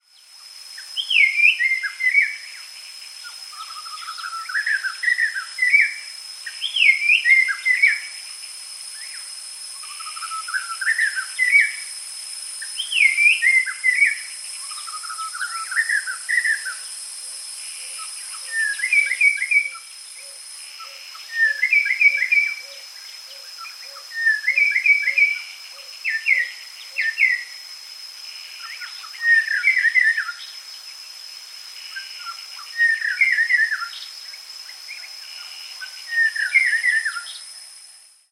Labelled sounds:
Chorister Robin-Chat (Cossypha dichroa)
- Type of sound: imitation, song
- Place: Ndlambe Local Municipality (near Port Alfred), Western District, Eastern Cape, South Africa
- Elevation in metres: 170
- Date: 2022-01-12 08:06
- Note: Calling from riverine forest, imitating the "winding" call of the Black Cuckoo